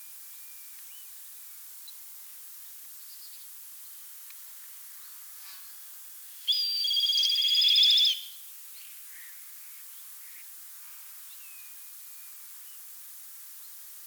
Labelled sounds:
Black Kite (Milvus migrans)